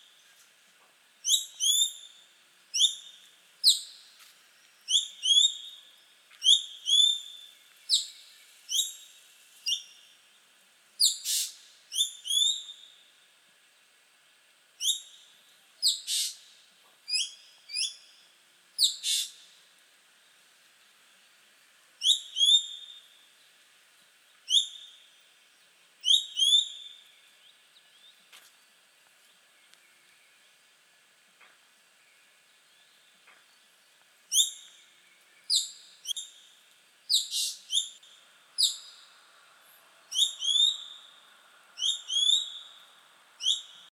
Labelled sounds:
Hair-crested Drongo (Dicrurus hottentottus)
- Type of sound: song